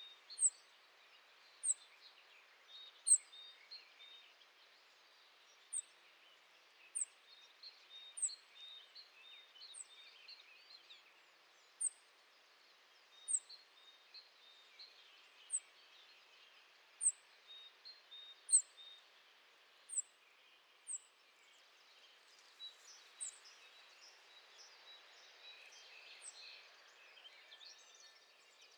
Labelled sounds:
Rock Bunting (Emberiza cia)